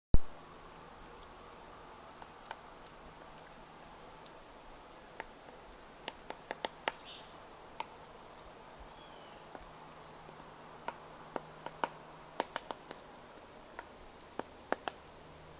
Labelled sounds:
American Three-toed Woodpecker (Picoides dorsalis)
- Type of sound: foraging for food
- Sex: female
- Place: Quebec, Communauté-Urbaine-de-Québec, Quebec, Canada
- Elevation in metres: 120
- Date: 2014-02-10 10:00